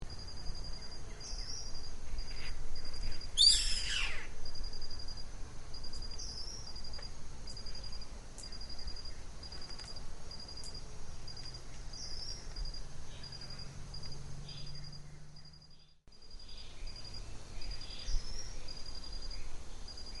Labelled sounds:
Yellow-headed Caracara (Milvago chimachima)
- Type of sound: call
- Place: Reserva Ecológica de Guapi Açu (REGUA), RJ, Brazil
- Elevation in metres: 30
- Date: 2011-12-03 09:53
- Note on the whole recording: Typical shrill, blood-curdling calls from a bird perched in a tree by the trail. Recorded from footpaths that encircle the wetlands on the main lodge grounds